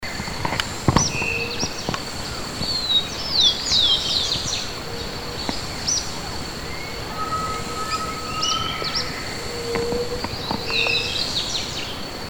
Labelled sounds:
Brown Tinamou (Crypturellus obsoletus)
- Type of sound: song
- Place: RPPN Galheiro, Perdizes, MG, Brazil
- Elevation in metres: 800
- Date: 2003-02-10